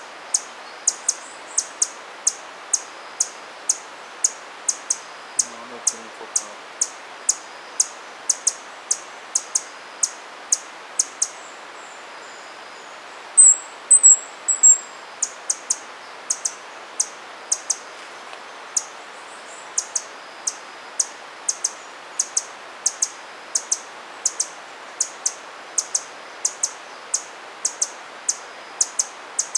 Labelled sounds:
Brown Inca (Coeligena wilsoni)